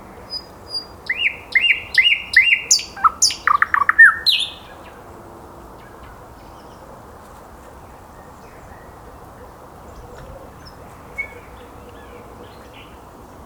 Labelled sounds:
Thrush Nightingale (Luscinia luscinia)
- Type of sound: song